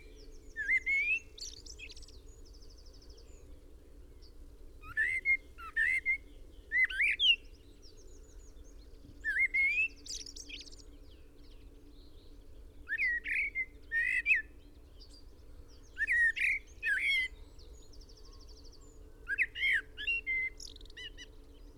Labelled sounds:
Common Blackbird (Turdus merula)
- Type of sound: song